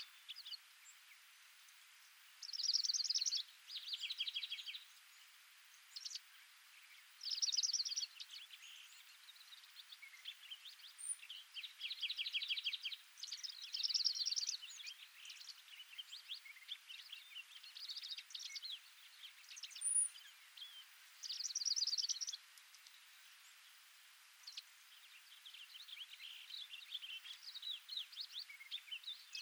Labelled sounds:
Dark-eyed Junco (Junco hyemalis)
- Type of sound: song